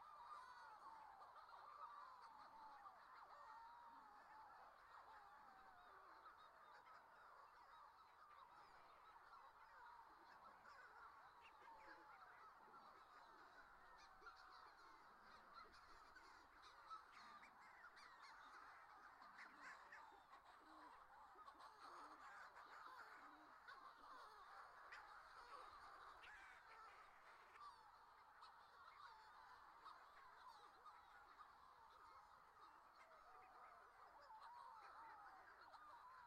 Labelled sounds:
Manx Shearwater (Puffinus puffinus)